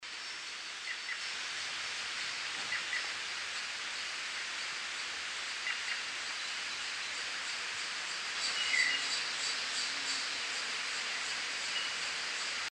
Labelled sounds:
White-naped Jay (Cyanocorax cyanopogon)
- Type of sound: call
- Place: Caseara, Tocantins, Brazil
- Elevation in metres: 190
- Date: 1999-08-28 9:32
- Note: DCB 267-5c